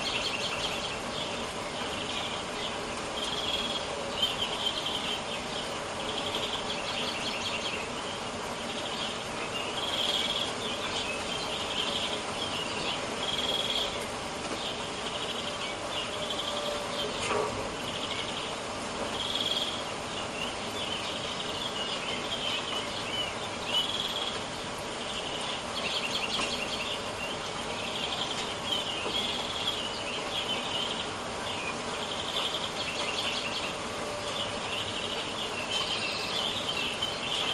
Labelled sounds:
Song Thrush (Turdus philomelos)
- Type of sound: song